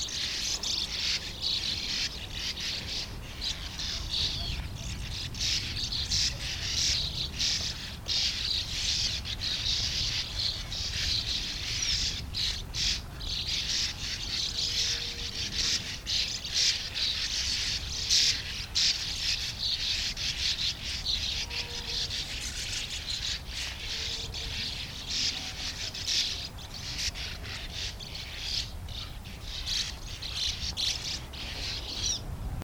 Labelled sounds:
Sand Martin (Riparia riparia)
- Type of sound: flight call